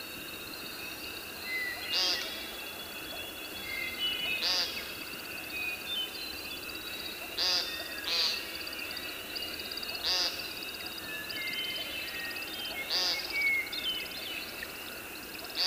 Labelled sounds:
American Woodcock (Scolopax minor)